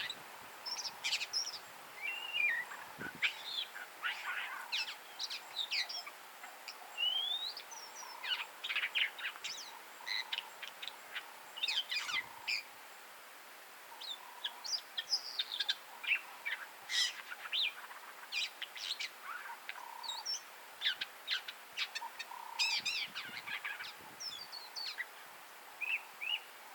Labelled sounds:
Mocking Cliff Chat (Thamnolaea cinnamomeiventris)